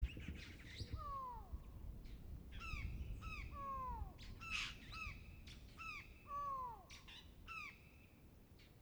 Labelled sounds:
Collared Forest Falcon (Micrastur semitorquatus)
- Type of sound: call
- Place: El Ocotal, Yuscarán, El Paraiso, Honduras
- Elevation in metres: 1100
- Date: 2015-09-17 06:00
- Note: The Collared Forest-Falcon was calling from the canopy of a tall pine (Pinus oocarpa) on the edge of a clearing in a pine/oak forest, where it was being mobbed by 6 Brown Jays. Three White-throated Magpie-Jays joined in the fray along with at least 3 Black-headed Saltators. A Southern House Wren sang in the background. The birds were roughly 15 meters away. The Collared Forest-Falcon was clearly visible as it was calling, although it was still too dark for a photograph. This is a clip from a 3-minute recording, the WAV file of which is available upon request (along with additional WAV files of the same recording session)